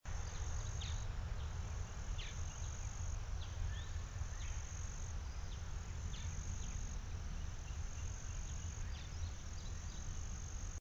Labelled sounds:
Purple Martin (Progne subis)
- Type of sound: call
- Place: Georgia (near Newton), Baker County, Georgia, United States
- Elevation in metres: 50
- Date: 2016-05-29 09:00
- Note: Recorded autonomously in a young longleaf pine stand near mature longleaf and fields